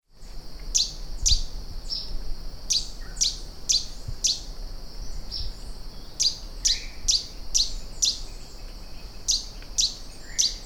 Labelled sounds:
Brown Violetear (Colibri delphinae)
- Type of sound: song
- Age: adult, juvenile
- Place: Vía a las Cascadas, Mindo, Pichincha, Ecuador
- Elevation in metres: 1300
- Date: 2018-06-10 08:11
- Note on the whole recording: Advertising from an elevated perch in secondary forest